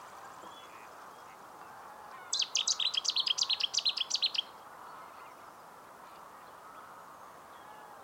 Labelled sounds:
Cetti's Warbler (Cettia cetti)
- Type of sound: song
- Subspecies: cetti
- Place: Lexmond, Vijfheerenlanden, Zuid-Holland, Netherlands
- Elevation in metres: 0
- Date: 2019-10-20 08:00